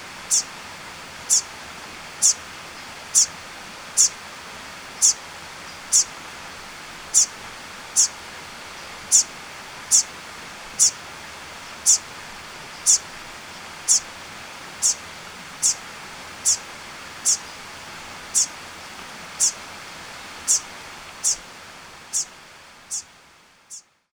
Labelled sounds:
Yellow-bellied Seedeater (Sporophila nigricollis)
- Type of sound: chamado